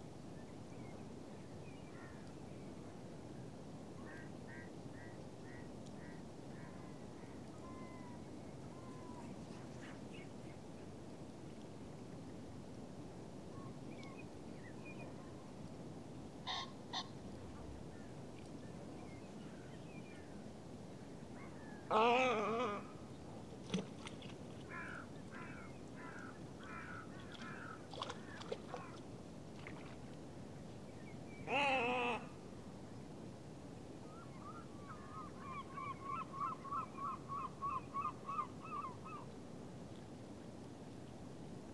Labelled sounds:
Little Egret (Egretta garzetta)
- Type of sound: call